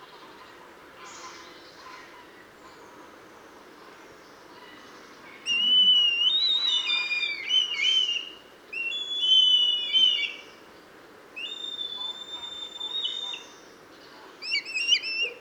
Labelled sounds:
Red Kite (Milvus milvus)
- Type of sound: begging call